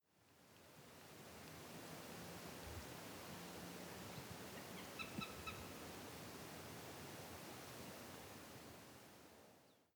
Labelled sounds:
Northern Goshawk (Accipiter gentilis)
- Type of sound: alarm call
- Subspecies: gentilis
- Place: Naturpark Stromberg-Heuchelberg, Baden-Württemberg, Germany
- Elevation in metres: 380
- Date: 2018-10-21 17:22
- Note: Hidden in coniferous forest surrounded by mixed forest, close to a clearing. Probably alarming because of my presence. Two more call series prior to recording. Not exact location due to conservation. High-pass filter 400 Hz 6 dB, 75 Hz 48 dB